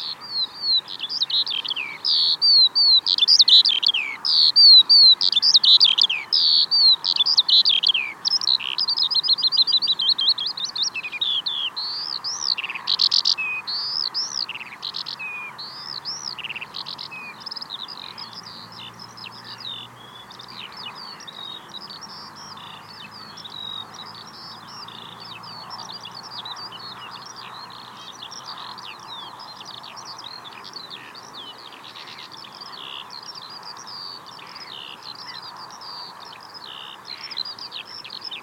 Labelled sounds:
Eurasian Skylark (Alauda arvensis)
- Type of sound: song